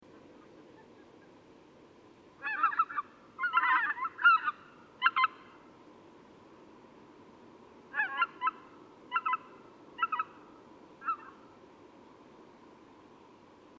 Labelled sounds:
Greater White-fronted Goose (Anser albifrons)
- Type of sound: call, nocturnal flight call
- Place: Enköping Municipality, Uppsala län, Sweden
- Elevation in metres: 10
- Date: 2022-03-26 23:30